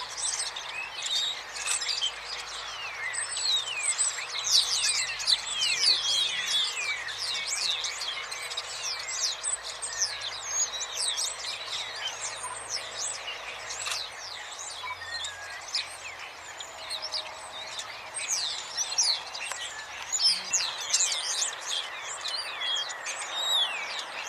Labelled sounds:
Spotless Starling (Sturnus unicolor)
- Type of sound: song